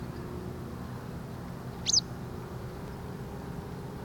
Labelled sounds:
Western Yellow Wagtail (Motacilla flava)
- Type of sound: flight call
- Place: Coudray, Mayenne, Pays de la Loire, France
- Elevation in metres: 70
- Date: 2021-08-26 07:30